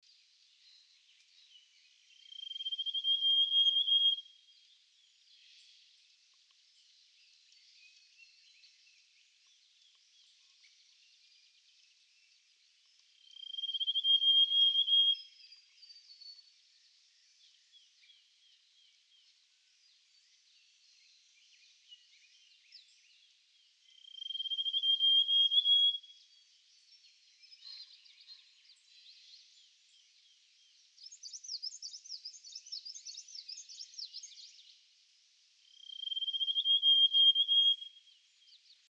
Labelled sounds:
Black-headed Sibia (Heterophasia desgodinsi)
- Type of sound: call
- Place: Shennongjia Dajiuhu Wetland Pk, Hubei, China
- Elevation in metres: 1800
- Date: 2021-05-16 06:10